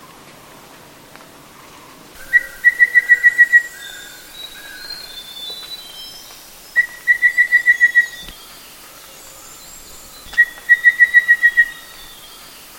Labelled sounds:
Rufous-fronted Babbler (Cyanoderma rufifrons)
- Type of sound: song
- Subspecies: poliogaster
- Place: Mount Kerinci, West Sumatra, Sumatra, Indonesia
- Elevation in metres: 2100
- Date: 2016-04-19 11:00